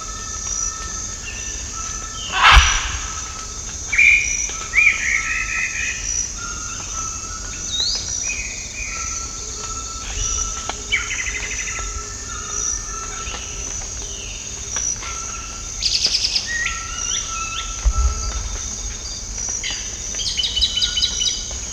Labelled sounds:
Lawrence's Thrush (Turdus lawrencii)
- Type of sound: song